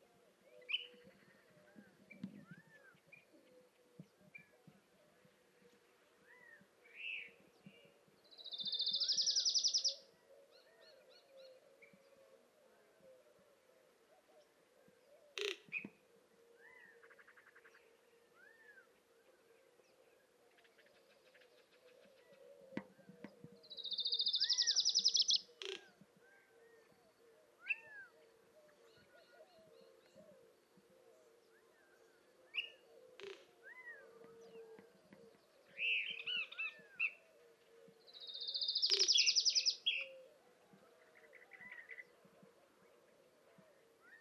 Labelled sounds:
Greater Roadrunner (Geococcyx californianus)
- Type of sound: bill rattle